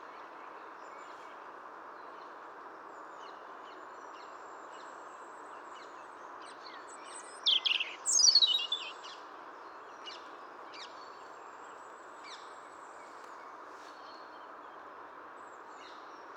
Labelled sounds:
European Robin (Erithacus rubecula)
- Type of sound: song